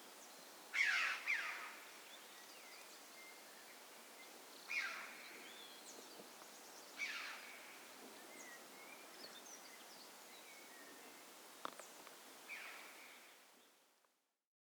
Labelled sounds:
Red-billed Chough (Pyrrhocorax pyrrhocorax)
- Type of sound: flight call